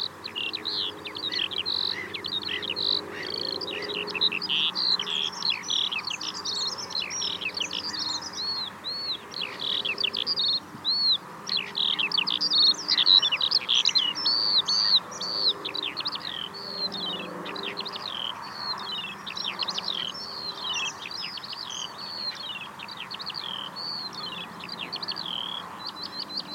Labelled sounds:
Eurasian Skylark (Alauda arvensis)
- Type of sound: song